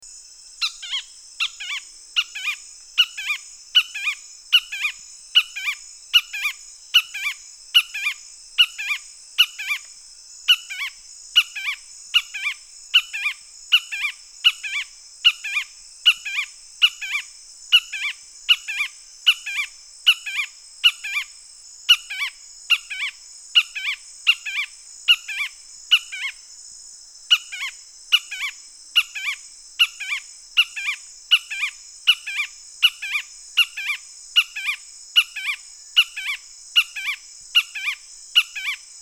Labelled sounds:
Ruddy Spinetail (Synallaxis rutilans)
- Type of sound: song
- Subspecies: amazonica
- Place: Explorer's Inn, Tambopata, Peru
- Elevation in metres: 150
- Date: 2011-04-09 17:00
- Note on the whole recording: in response to playback; song from a single bird